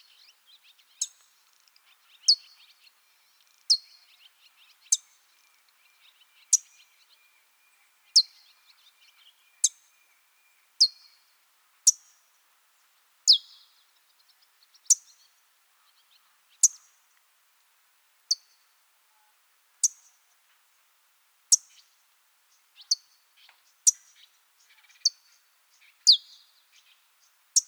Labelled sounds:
Striped Sparrow (Oriturus superciliosus)
- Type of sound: call